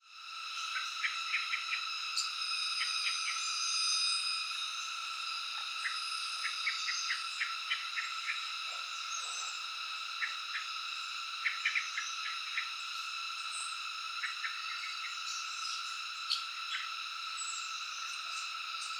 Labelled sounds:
Taiwan Thrush (Turdus niveiceps)
- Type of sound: call
- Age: adult
- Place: Anmashan, Taichung County, Taiwan
- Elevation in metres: 2400
- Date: 2017-10-01 08:00